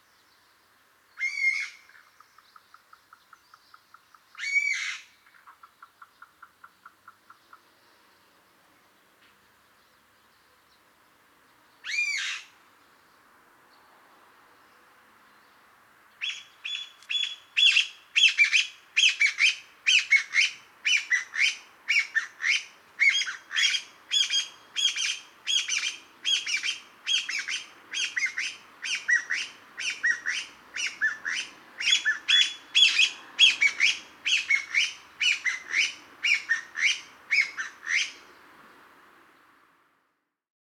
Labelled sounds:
Chinese Bamboo Partridge (Bambusicola thoracicus)